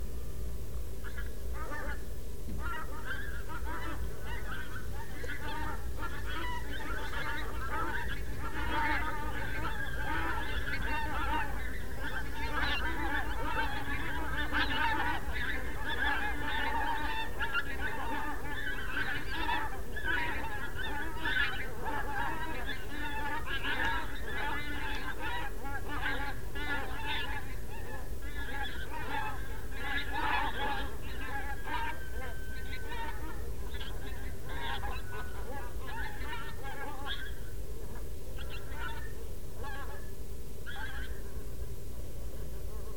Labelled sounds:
Pink-footed Goose (Anser brachyrhynchus)
- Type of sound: flight call, nocturnal flight call
- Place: Great Britain (near Hunmanby), North Yorkshire, England, United Kingdom
- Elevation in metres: 60
- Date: 2021-02-27 03:49